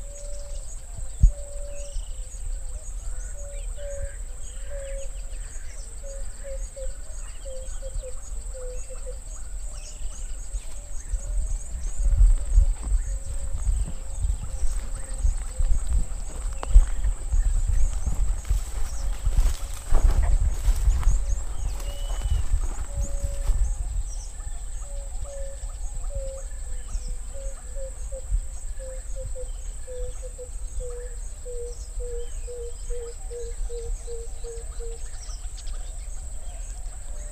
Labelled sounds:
Black-billed Wood Dove (Turtur abyssinicus)
- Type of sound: song